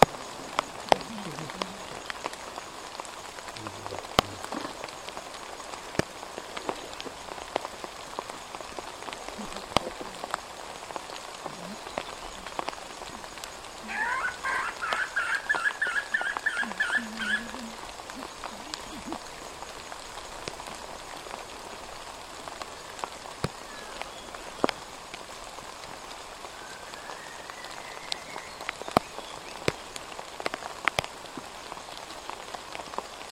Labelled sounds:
Red-capped Coua (Coua ruficeps)
- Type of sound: call